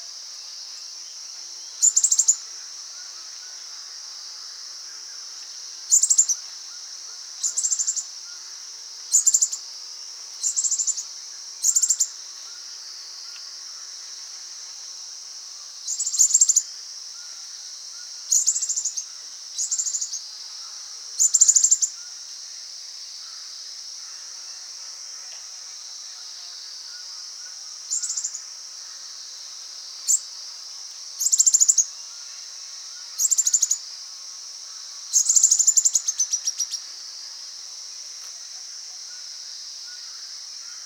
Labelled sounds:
Crimson Sunbird (Aethopyga siparaja)